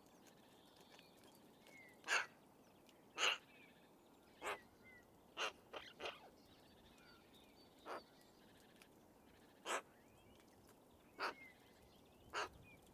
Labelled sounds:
Eurasian Magpie (Pica pica)